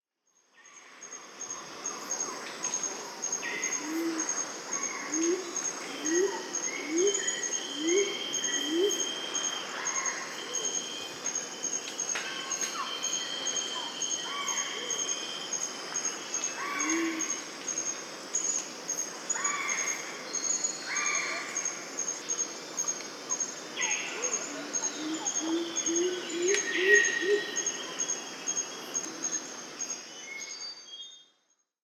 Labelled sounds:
Superb Fruit Dove (Ptilinopus superbus)
- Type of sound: song
- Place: near Marandan Weser, Batanta, Indonesia
- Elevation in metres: 30
- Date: 2019-08-24 08:00